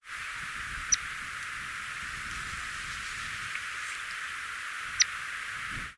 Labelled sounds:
White-browed Ground Tyrant (Muscisaxicola albilora)
- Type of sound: call
- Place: Llanganuco lake area, Ancash, Peru
- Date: 2008-07-25 12:00
- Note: ID certainty 80%. (Archiv. tape 532 side A track 94 seq. A)